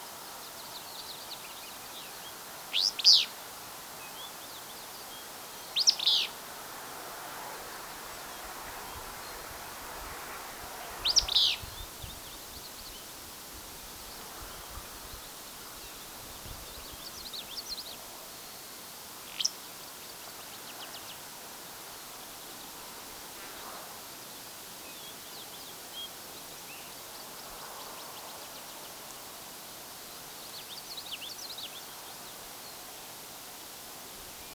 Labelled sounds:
Willow Flycatcher (Empidonax traillii)